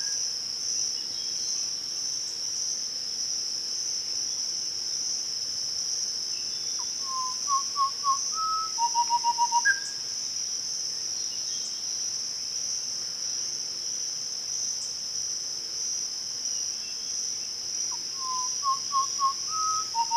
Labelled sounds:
Rufous-and-white Wren (Thryophilus rufalbus)
- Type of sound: song